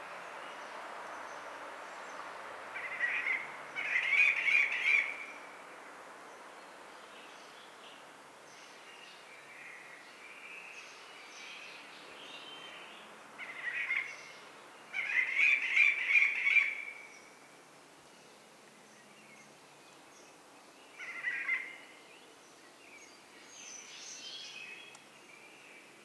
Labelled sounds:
Reunion Bulbul (Hypsipetes borbonicus)